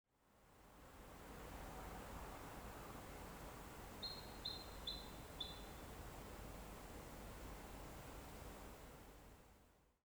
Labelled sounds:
Little Grebe (Tachybaptus ruficollis)
- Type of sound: nocturnal flight call
- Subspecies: poggei
- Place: Tianlin Community, Shanghai, China
- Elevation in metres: 10
- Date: 2022-06-08 00:12